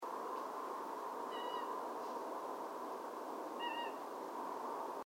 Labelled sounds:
Eurasian Coot (Fulica atra)
- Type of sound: nocturnal flight call
- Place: Great Britain (near Hexham), Northumberland, England, United Kingdom
- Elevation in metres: 150
- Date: 2021-09-17 23:30
- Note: Nocmig recording - Telinga stereo Mk2 / parabola in garden. 500 Hz high pass filter. Single bird I think, although I heard the exact same call about one minute later, but much fainter. (Initial thoughts - Some sort of goose - first thought Greylag, but maybe Pink-footed?) See Discussion - resolved as Eurasian Coot